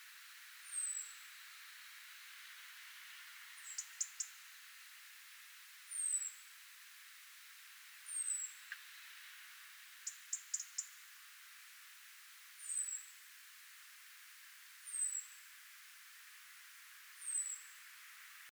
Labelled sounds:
European Robin (Erithacus rubecula)